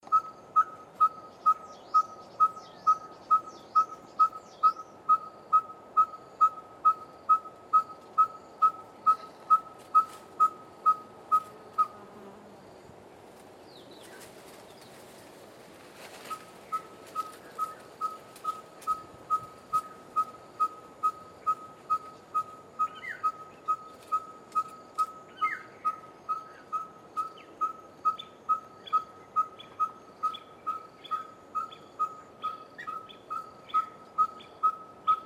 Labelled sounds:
Red-fronted Tinkerbird (Pogoniulus pusillus)
- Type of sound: call
- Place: Port Alfred, Western District, Eastern Cape, South Africa
- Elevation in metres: 90
- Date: 2019-04-13 12:00